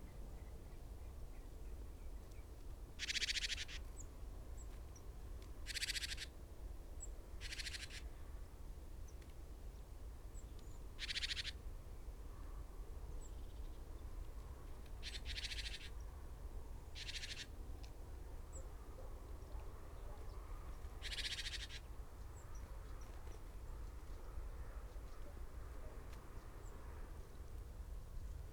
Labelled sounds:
Great Tit (Parus major)
- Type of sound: call